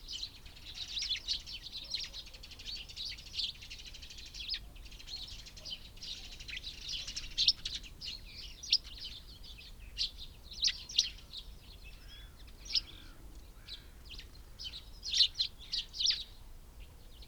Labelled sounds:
Eurasian Tree Sparrow (Passer montanus)
- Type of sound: call